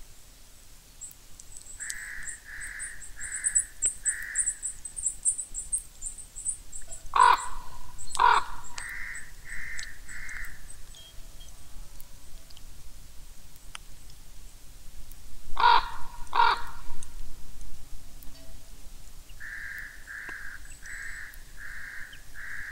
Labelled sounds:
Northern Raven (Corvus corax)
- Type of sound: call